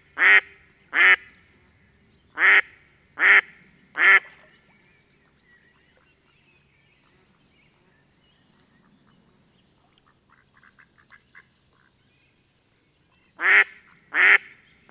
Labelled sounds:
Mallard (Anas platyrhynchos)
- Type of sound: song